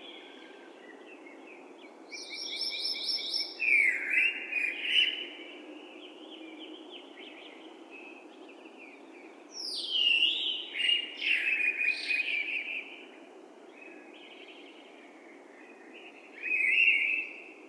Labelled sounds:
Chinese Blackbird (Turdus mandarinus)
- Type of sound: dawn song